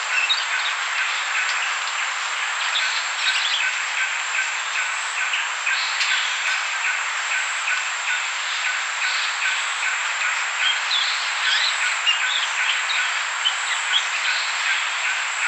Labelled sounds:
Green-backed Flycatcher (Ficedula elisae)
- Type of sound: subsong